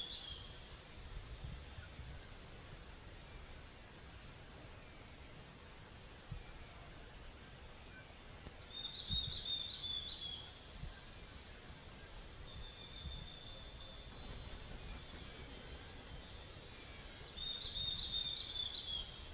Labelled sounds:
Ferruginous-backed Antbird (Myrmoderus ferrugineus)
- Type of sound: song